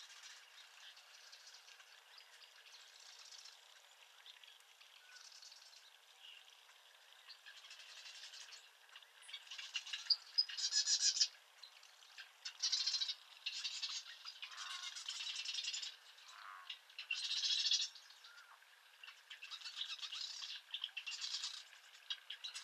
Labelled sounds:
Marsh Wren (Cistothorus palustris)
- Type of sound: song